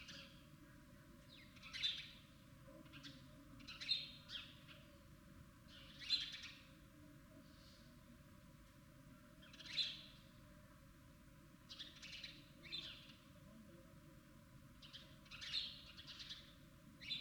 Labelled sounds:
House Sparrow (Passer domesticus)